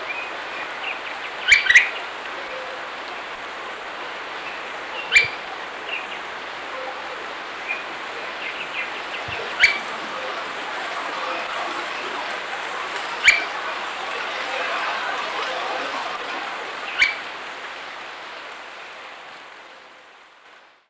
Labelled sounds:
Brown-crested Flycatcher (Myiarchus tyrannulus)
- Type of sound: call